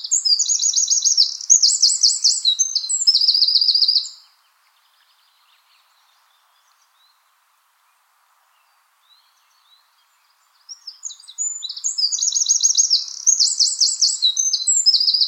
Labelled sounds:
Eurasian Wren (Troglodytes troglodytes)
- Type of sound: song